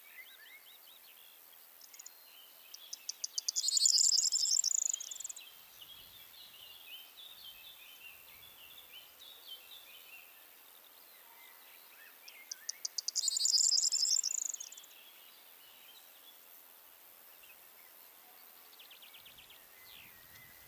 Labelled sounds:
Corn Bunting (Emberiza calandra)
- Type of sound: song